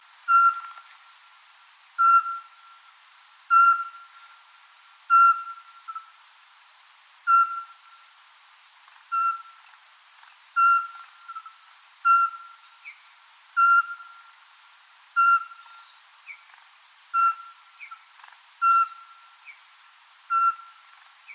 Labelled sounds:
Eurasian Pygmy Owl (Glaucidium passerinum)
- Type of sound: song
- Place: Grünenbergpass, Bern, Switzerland
- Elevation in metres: 1600
- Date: 2016-12-27 15:30